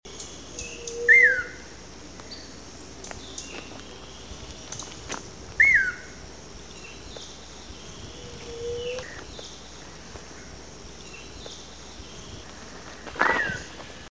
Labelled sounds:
Long-tailed Manakin (Chiroxiphia linearis)
- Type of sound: call
- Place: Parque Nacional Lomas Barbudal, Guanacaste, Costa Rica
- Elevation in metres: 125
- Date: 1993-12-03